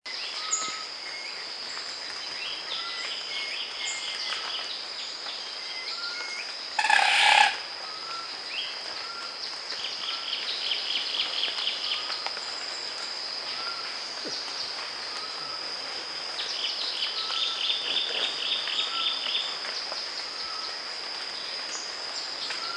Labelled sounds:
African Broadbill (Smithornis capensis)
- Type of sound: song
- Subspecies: meinertzhageni
- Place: Buhoma2, Bwindi Impenetrable Forest, Uganda
- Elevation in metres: 1500
- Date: 2012-09-06 10:30